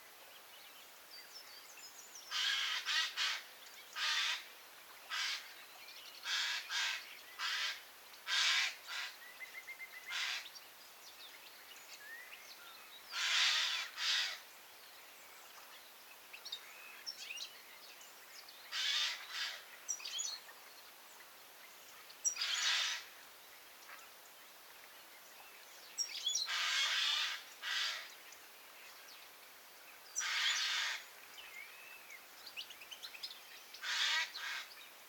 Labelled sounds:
Eurasian Jay (Garrulus glandarius)
- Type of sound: call